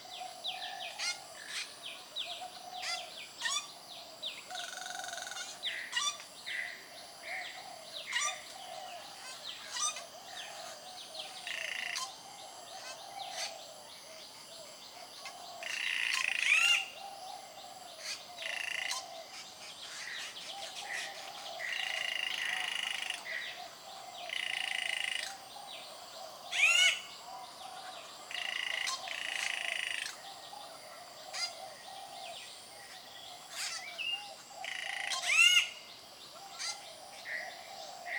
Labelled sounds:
Racket-tailed Treepie (Crypsirina temia)
- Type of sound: call